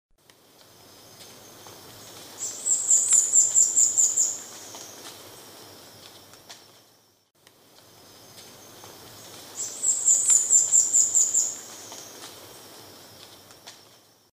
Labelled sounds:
Red-faced Spinetail (Cranioleuca erythrops)
- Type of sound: alarm call
- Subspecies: erythrops
- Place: Esmeraldas: Río Negro Chico, S of Alto Tambo, Ecuador
- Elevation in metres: 1100
- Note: Moore et al. 2013: Bird Sounds of Ecuador DVD Mixed-species flock. Looped once